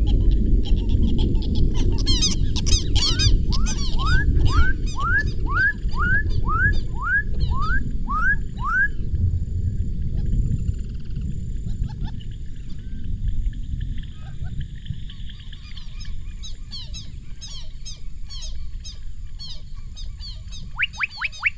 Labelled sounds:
Black-capped Donacobius (Donacobius atricapilla)